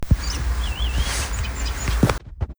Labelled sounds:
Icterine Warbler (Hippolais icterina)
- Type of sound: song
- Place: Forest, Bruxelles, Belgium
- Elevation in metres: 20
- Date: 2021-05-16 10:30